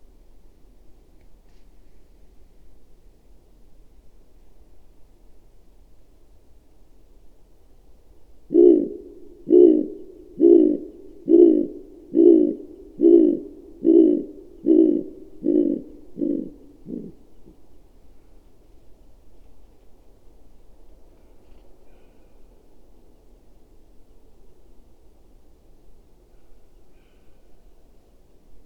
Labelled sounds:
Great Grey Owl (Strix nebulosa)
- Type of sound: song